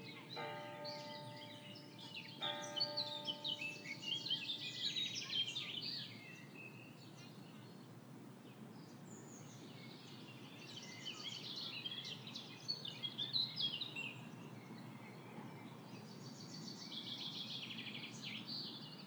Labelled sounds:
Eurasian Blackcap (Sylvia atricapilla)